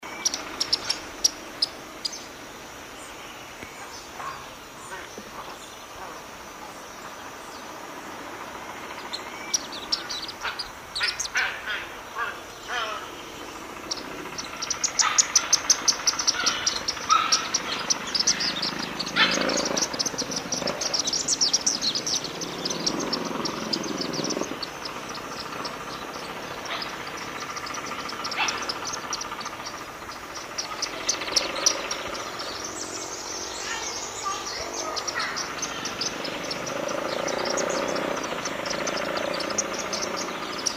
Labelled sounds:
Sick's Swift (Chaetura meridionalis)
- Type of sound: flight call
- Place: Vargem Grande - Teresópolis - RJ, Brazil
- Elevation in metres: 900
- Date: 2009-11-02 16:00